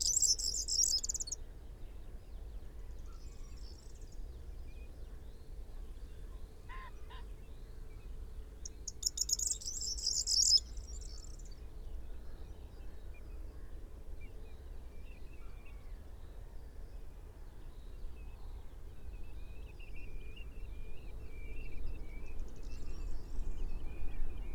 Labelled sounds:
Corn Bunting (Emberiza calandra)
- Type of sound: song